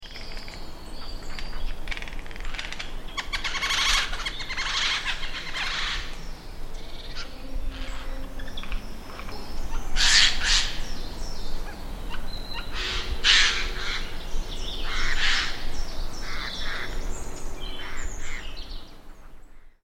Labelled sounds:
Eurasian Jay (Garrulus glandarius)
- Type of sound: call
- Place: Ons, Brión, A Coruña, Galicia, Spain
- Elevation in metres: 200
- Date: 2021-02-28 12:00